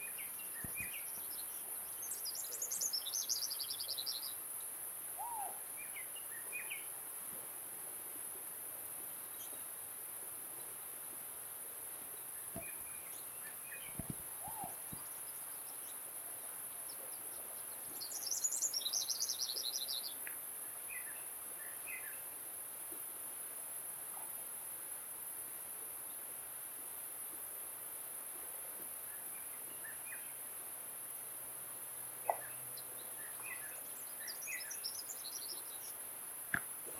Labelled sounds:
Northern Double-collared Sunbird (Cinnyris reichenowi)
- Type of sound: masl song
- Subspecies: reichenowi
- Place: Naro Maro River Lodge, Kenya
- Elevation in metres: 2155
- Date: 2023-04-07 17:00